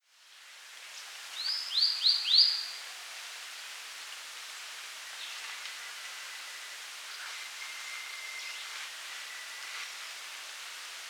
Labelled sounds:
Scarlet Minivet (Pericrocotus speciosus)
- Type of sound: song
- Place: Doi Lang West Slope, Doi Pha Hom Pok National Park, Fang, Chiang Mai, Thailand
- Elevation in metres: 1700
- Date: 2020-12-19 09:25